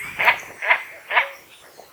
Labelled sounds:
Great Crested Grebe (Podiceps cristatus)
- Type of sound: song
- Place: Zommange, Moselle, Grand Est, France
- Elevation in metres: 220
- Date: 2017-06-04 18:00